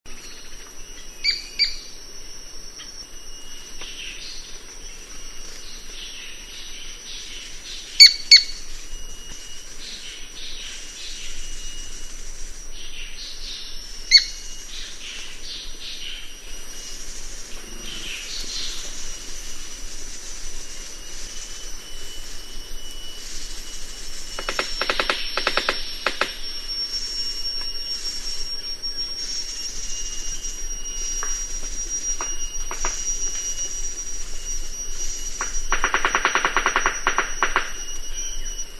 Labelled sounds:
Rufous Piculet (Sasia abnormis)
- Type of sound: call
- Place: Bedung, Bunguran, Natuna archipelago, Indonesia
- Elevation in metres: 70
- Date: 2001-05-22